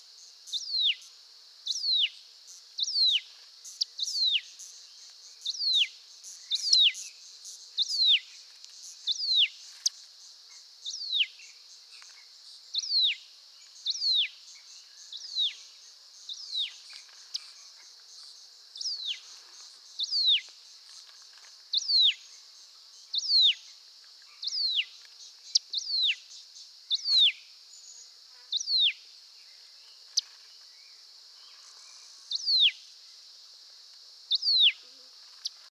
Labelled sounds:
Hutton's Vireo (Vireo huttoni)
- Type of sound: song